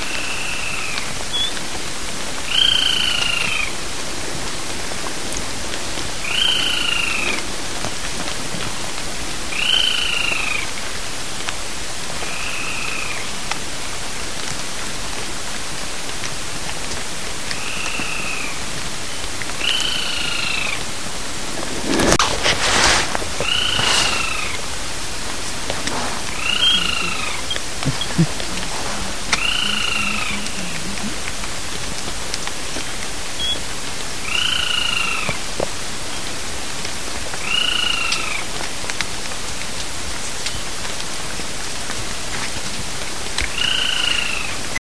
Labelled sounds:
Pale-bellied Tapaculo (Scytalopus griseicollis)
- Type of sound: Scolds